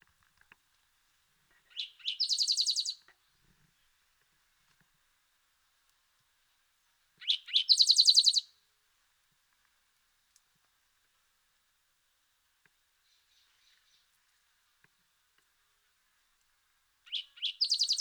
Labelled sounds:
Spotted Towhee (Pipilo maculatus)
- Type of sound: song
- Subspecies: oaxacae
- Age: adult
- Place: San Augustin Etla, camino al bosque, Mexico
- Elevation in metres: 1900
- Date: 2020-08-18 10:00